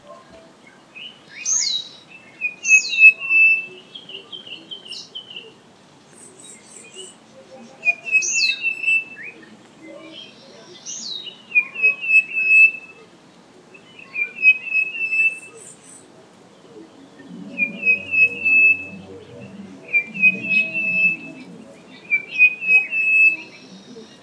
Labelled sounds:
Orange-breasted Bushshrike (Chlorophoneus sulfureopectus)
- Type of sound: song
- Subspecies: similis
- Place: Walter Sisulu BG, City of Johannesburg Metropolitan Municipality, Gauteng, South Africa
- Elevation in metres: 1500
- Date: 2016-09-11 08:45